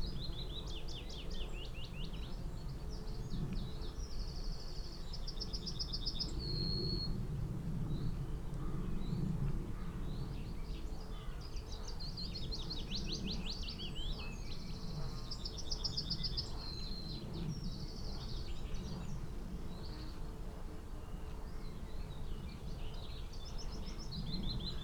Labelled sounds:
Eurasian Blackcap (Sylvia atricapilla)
- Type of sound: song